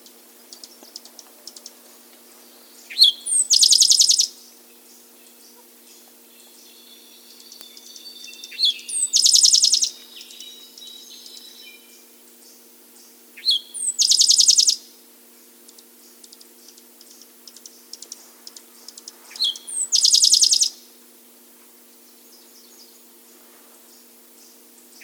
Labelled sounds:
Collared Towhee (Pipilo ocai)